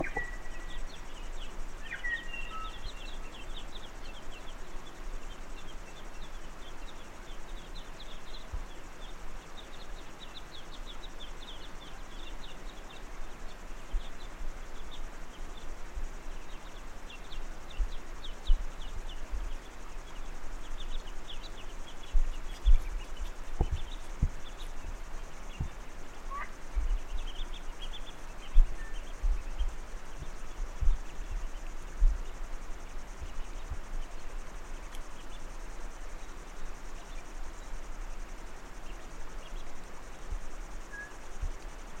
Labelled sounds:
Pacific Black Duck (Anas superciliosa)
- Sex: female
- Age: juvenile
- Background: Tui (Prosthemadera novaeseelandiae)
- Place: Abel Tasman National Park, Tasman, New Zealand
- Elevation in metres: 0
- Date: 2018-02-02 07:30
- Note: ca 6 chicks with female foraging